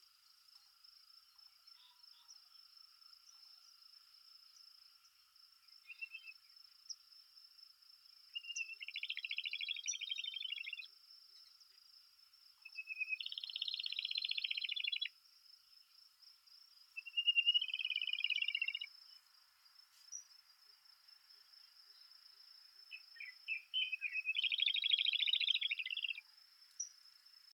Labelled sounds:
Rufous-tailed Robin (Larvivora sibilans)